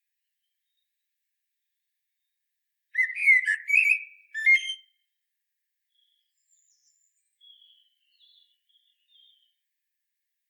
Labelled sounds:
Common Blackbird (Turdus merula)
- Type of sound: song